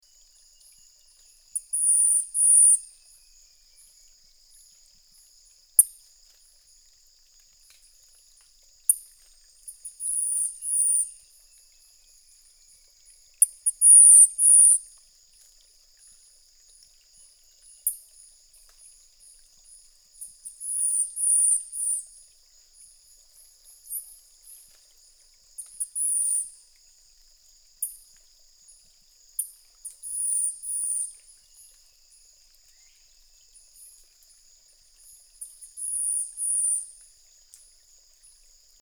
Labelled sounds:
Pectoral Sparrow (Arremon taciturnus)
- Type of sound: song
- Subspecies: taciturnus
- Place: Mitu, Vaupes, Colombia
- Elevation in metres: 190
- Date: 2011-06-14 09:00